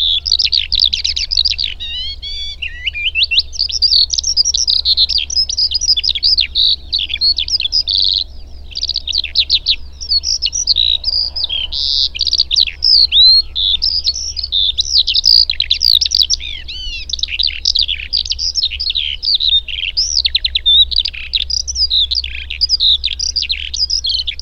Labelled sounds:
Eurasian Skylark (Alauda arvensis)
- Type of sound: song